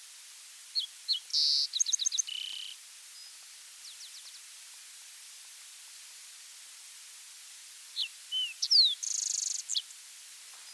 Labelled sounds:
Green-tailed Towhee (Pipilo chlorurus)
- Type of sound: song